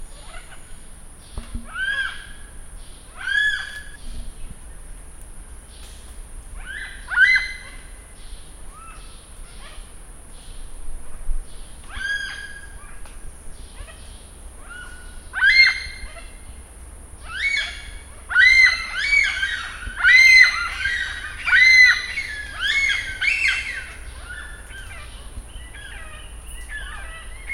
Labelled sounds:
Tickell's Brown Hornbill (Anorrhinus tickelli)
- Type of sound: call
- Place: Kaengkrachan, 2nd stream, Petchaburi, Thailand
- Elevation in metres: 140
- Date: 2014-01-04 11:00
- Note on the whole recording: several birds in a flock